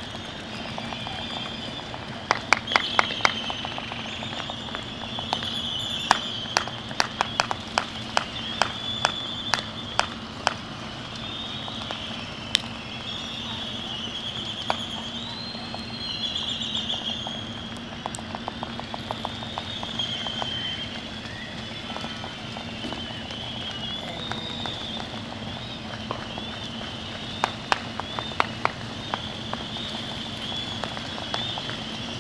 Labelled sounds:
Laysan Albatross (Phoebastria immutabilis)